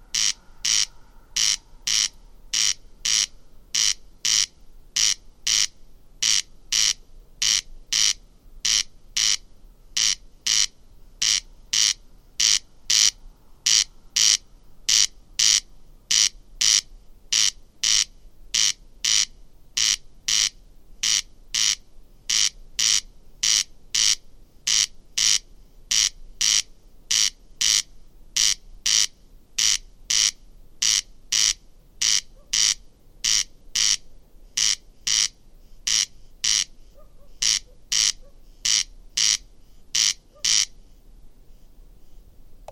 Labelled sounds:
Corn Crake (Crex crex)
- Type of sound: song